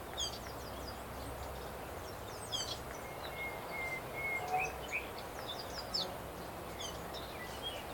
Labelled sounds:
Eurasian Blackcap (Sylvia atricapilla)
- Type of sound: call
- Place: Bologna, Città Metropolitana di Bologna, Emilia-Romagna, Italy
- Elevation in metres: 40
- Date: 2017-03-20 13:00